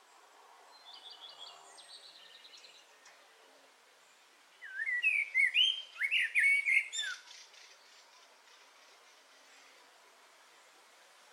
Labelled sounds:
Common Blackbird (Turdus merula)
- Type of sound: song